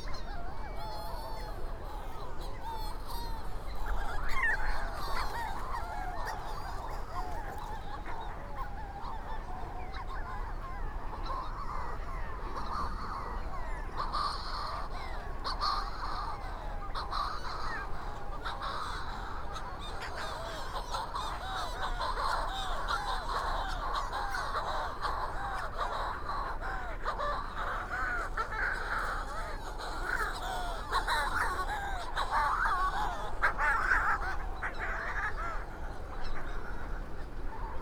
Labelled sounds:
Manx Shearwater (Puffinus puffinus)